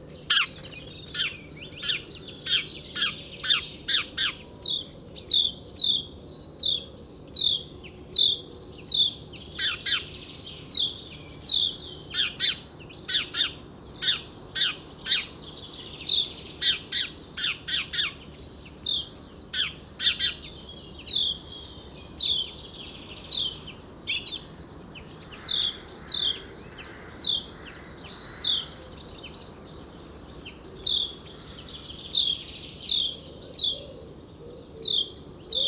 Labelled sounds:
House Sparrow (Passer domesticus)